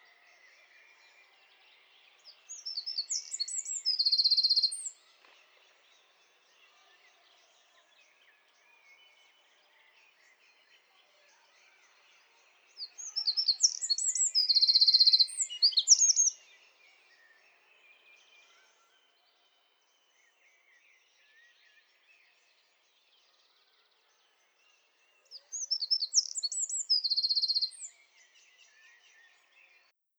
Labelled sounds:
Eurasian Wren (Troglodytes troglodytes)
- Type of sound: song
- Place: Arrondissement de Rouen (near Rives-en-Seine), Seine-Maritime, Normandie, France
- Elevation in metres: 10
- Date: 2022-05-20 22:07